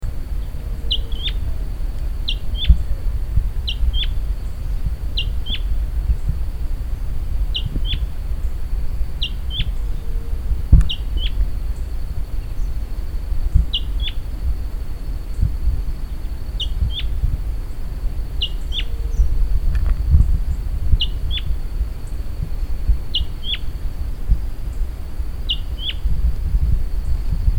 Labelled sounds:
Rusty-backed Antwren (Formicivora rufa)
- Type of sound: call
- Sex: female
- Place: Araraquara, São Paulo, Brazil
- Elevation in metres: 600
- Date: 2012-06-19 07:00
- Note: FNJV 29537 - Casa da Floresta